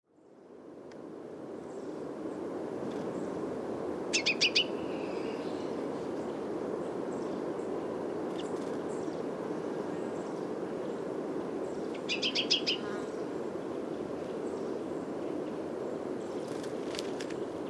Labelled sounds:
Common Chaffinch (Fringilla coelebs)
- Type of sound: call
- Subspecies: maderensis
- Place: Poiso, Madeira, Portugal
- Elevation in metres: 1300
- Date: 2011-09-03 09:36
- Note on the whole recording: typical call of the madeiran subspecies